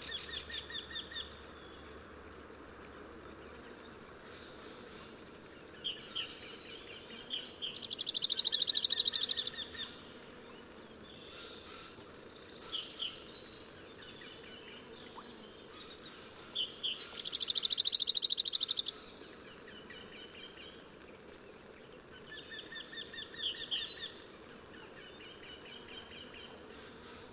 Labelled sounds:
Cirl Bunting (Emberiza cirlus)
- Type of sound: song